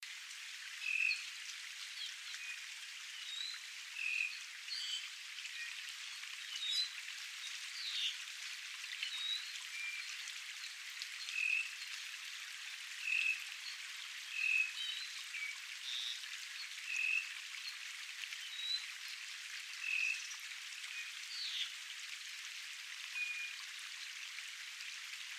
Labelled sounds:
Iiwi (Drepanis coccinea)
- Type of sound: song
- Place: Alaka'i Swamp trail, Kaua'i, Hawaii, United States
- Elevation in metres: 1100
- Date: 2015-01-10 10:00